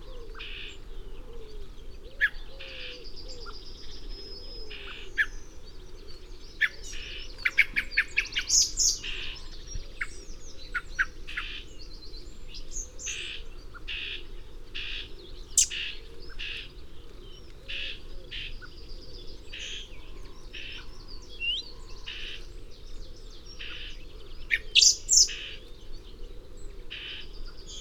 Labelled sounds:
Common Blackbird (Turdus merula)
- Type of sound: call